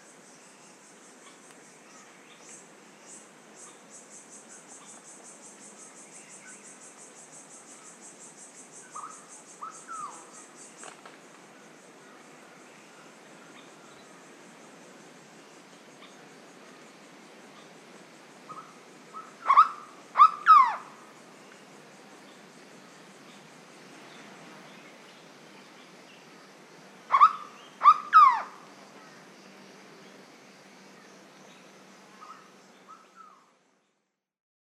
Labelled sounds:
Hooded Berryeater (Carpornis cucullata)
- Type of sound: song